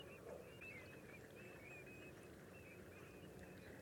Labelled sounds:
Eurasian Teal (Anas crecca)
- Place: Breuil-Magné, Charente-Maritime, Nouvelle-Aquitaine, France
- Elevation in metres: 0
- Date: 2020-12-09 10:00